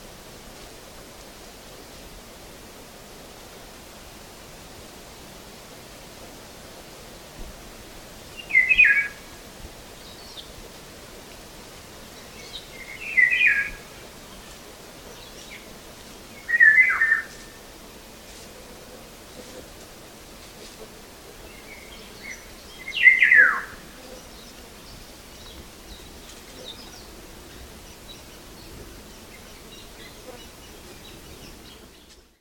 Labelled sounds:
Eurasian Golden Oriole (Oriolus oriolus)
- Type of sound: song